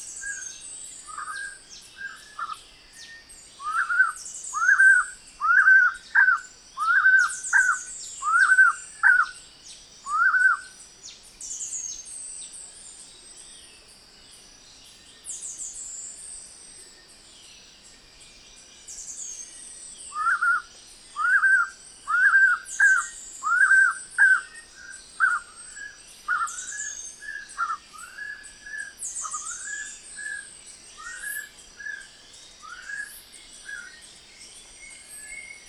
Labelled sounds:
Collared Puffbird (Bucco capensis)
- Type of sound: song